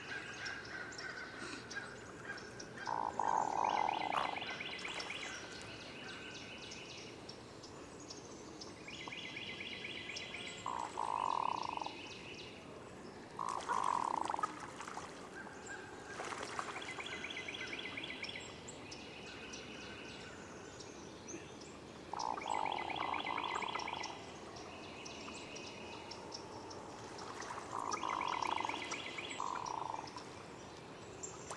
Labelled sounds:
Hooded Merganser (Lophodytes cucullatus)
- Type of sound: call
- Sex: male
- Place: Savannah, Chatham, Georgia, United States
- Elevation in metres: 6
- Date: 2014-03-02 18:00
- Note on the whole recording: A raft of this species overwintered in an narrow elongated lagoon on a residential island on the coast of Georgia. The vocalizations are that of the males alone, accompanied by head bobbing in an apparent display for breeding or nest primacy as might be expected on the nesting grounds.. This recording has little editing other than the removal of selected man-made sounds and a slight boost in amplification. The recording was captured by a home-made 20 inch parabolic reflector with a cardioid microphone